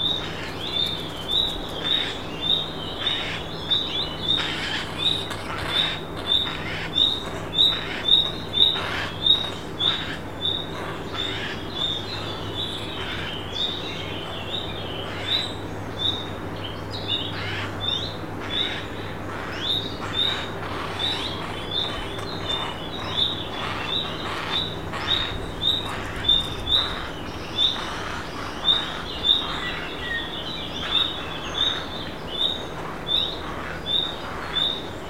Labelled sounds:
Eurasian Jay (Garrulus glandarius)
- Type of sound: call